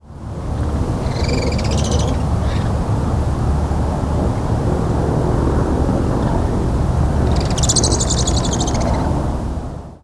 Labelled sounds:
Buff-winged Cinclodes (Cinclodes fuscus)
- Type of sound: call, drumming
- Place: Tranque La Cadellada, Batuco, Región Metropolitana, Chile
- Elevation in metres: 500
- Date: 2019-06-23 11:30